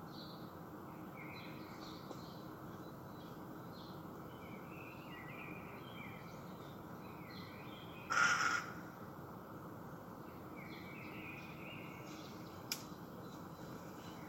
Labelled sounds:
Hooded Crow (Corvus cornix)
- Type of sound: alarm call